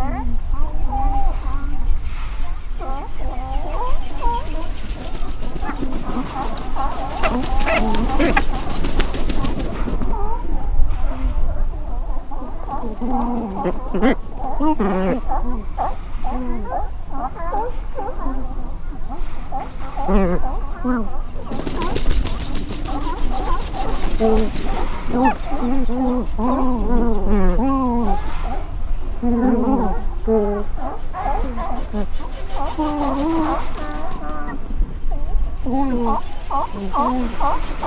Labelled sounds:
Pelagic Cormorant (Urile pelagicus)
- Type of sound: call